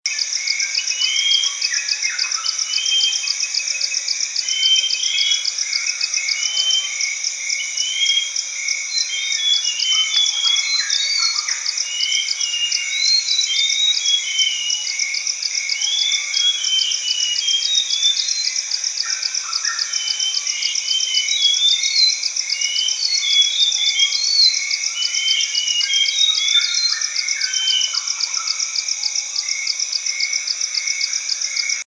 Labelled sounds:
Forest Robin (Stiphrornis erythrothorax)
- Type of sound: song
- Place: Rhoko Forest (Cercopan), Iko Esai, Cross River., Nigeria
- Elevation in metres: 150
- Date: 2015-04-03 06:40